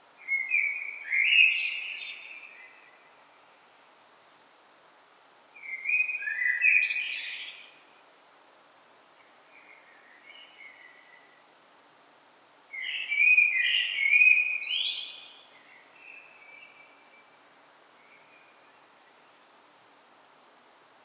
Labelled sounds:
Common Blackbird (Turdus merula)
- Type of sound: song